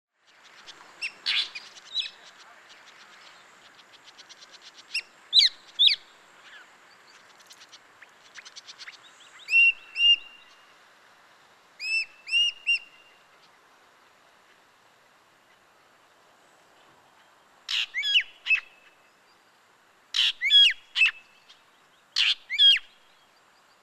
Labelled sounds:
Fork-tailed Drongo (Dicrurus adsimilis)
- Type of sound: song
- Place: Roy's Rest Camp, Namibia
- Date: 2016-11-21 18:00